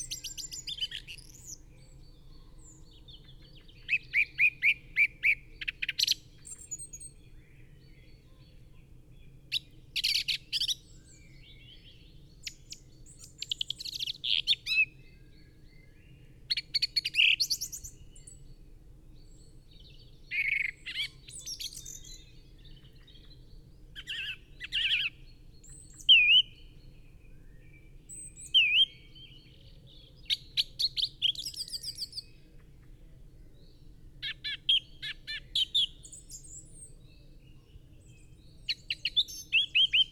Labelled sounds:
Song Thrush (Turdus philomelos)
- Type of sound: song